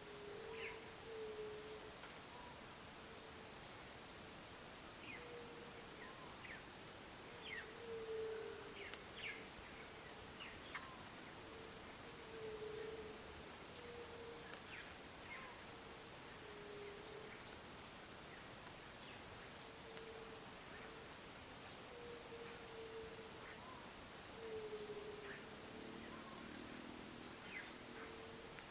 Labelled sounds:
Collared Forest Falcon (Micrastur semitorquatus)